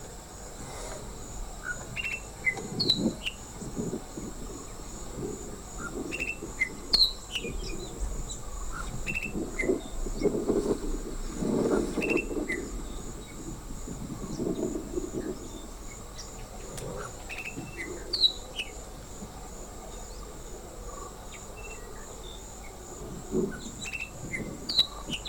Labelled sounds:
Black-throated Whipbird (Psophodes nigrogularis)
- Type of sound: song
- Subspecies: nigrogularis
- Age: adult
- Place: Arpenteur Nature Reserve, Cheynes Beach, Western Australia, Australia
- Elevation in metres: 30
- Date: 2022-10-17 09:00
- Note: An air copy from a video